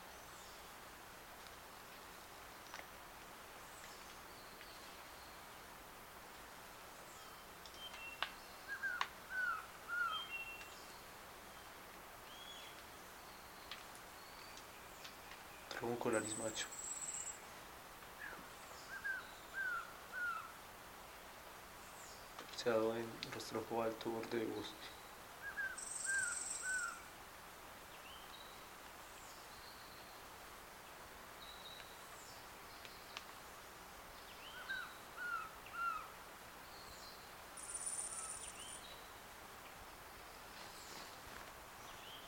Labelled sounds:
Collared Trogon (Trogon collaris)
- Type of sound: song